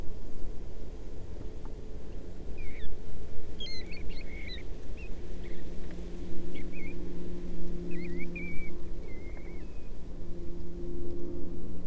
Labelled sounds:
European Golden Plover (Pluvialis apricaria)
- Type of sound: call, flight call
- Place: Ryedale District (near West Heslerton), North Yorkshire, England, United Kingdom
- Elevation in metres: 160
- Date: 2016-10-26 08:14